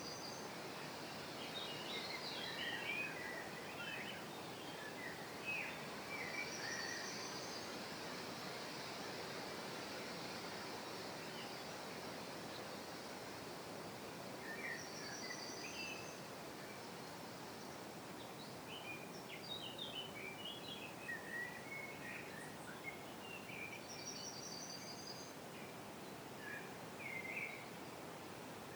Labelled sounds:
Common Blackbird (Turdus merula)
- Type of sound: song